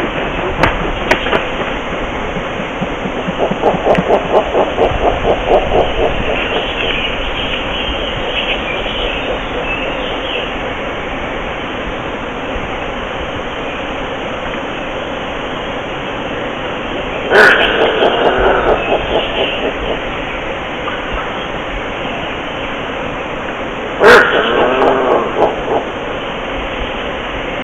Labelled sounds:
Palm-nut Vulture (Gypohierax angolensis)
- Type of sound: call